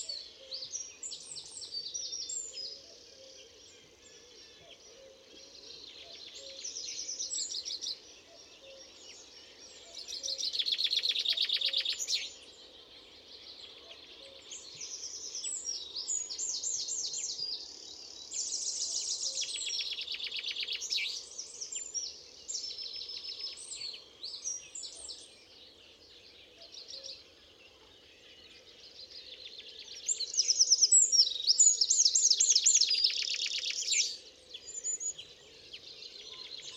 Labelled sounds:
Common Chaffinch (Fringilla coelebs)
- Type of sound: song